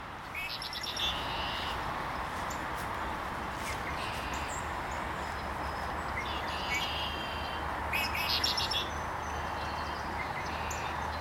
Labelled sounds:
Red-winged Blackbird (Agelaius phoeniceus)
- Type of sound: song
- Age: adult
- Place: Ernest Oros Nature Preserve, Avenel, New Jersey, United States
- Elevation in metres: 0
- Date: 2019-10-23 07:30
- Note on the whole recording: Kong-ka-REE-ga